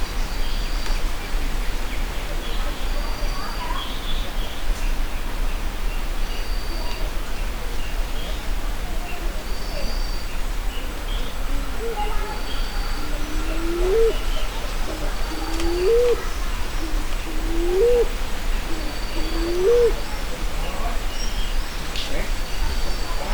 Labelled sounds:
Malagasy Turtle Dove (Nesoenas picturatus)
- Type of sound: song